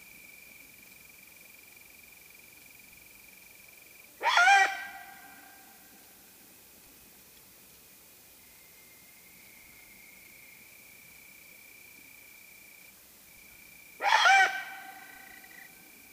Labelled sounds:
Great Horned Owl (Bubo virginianus)